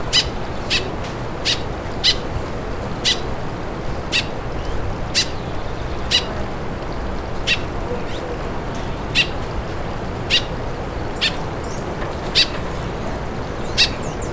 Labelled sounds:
Scarlet-rumped Tanager (Ramphocelus passerinii)
- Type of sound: call
- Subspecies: costaricensis
- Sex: female
- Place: Boquete Garden Inn, Boquete, Panama
- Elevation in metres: 1200
- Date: 2018-07-18 08:10
- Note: Female calling as she fed at feeder and then flew about the garden